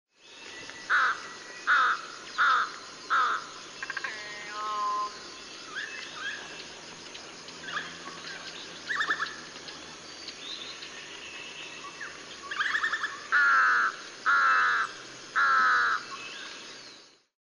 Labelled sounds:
Slender-billed Crow (Corvus enca)
- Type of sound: call
- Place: Kawag Danum, Sabah, Borneo, Malaysia
- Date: 2017-02-16 06:30